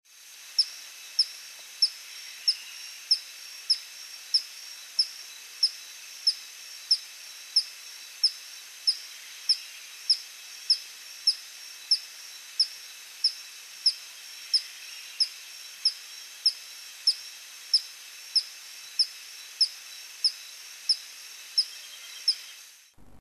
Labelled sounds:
Crowned Woodnymph (Thalurania colombica)
- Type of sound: call
- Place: Esperanza Verde, Nicaragua
- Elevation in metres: 1200
- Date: 2005-10-15 17:00